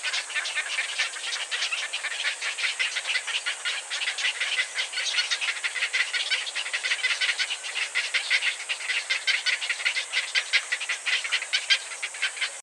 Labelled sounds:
Black-headed Heron (Ardea melanocephala)